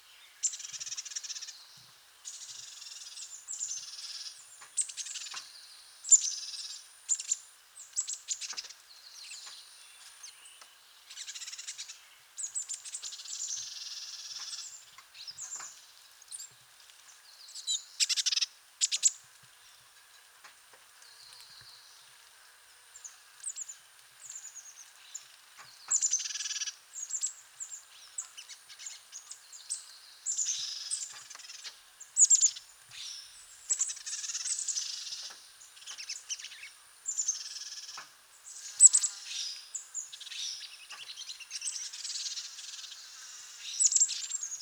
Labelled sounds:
Bridled Titmouse (Baeolophus wollweberi)
- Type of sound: call
- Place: San Augustin Etla, camino al bosque, Mexico
- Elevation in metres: 1900
- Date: 2022-07-01 10:40